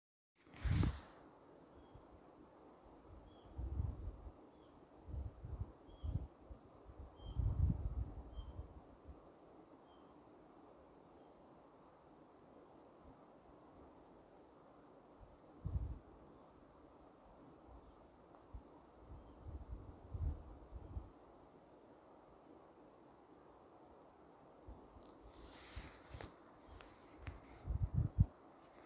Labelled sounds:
Eurasian Bullfinch (Pyrrhula pyrrhula)
- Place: Poland
- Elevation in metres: 300
- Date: 2022-02-15 12:00
- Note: Habbitat: forest